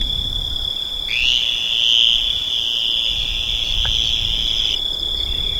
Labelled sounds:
Green Toad (Anaxyrus debilis)
- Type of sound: advertisement call
- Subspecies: insidior
- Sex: male
- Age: adult
- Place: Fort Stockton, Pecos County, Texas, United States
- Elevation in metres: 1000
- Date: 2012-06-17 03:08